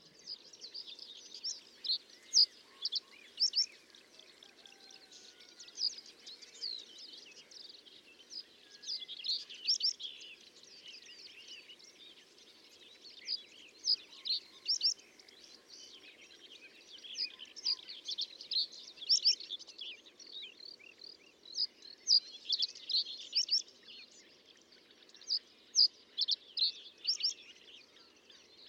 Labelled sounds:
Common Reed Bunting (Emberiza schoeniclus)
- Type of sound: song
- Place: Wageningen, Wageningen, Gelderland, Netherlands
- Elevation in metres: 10
- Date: 2017-05-27 06:00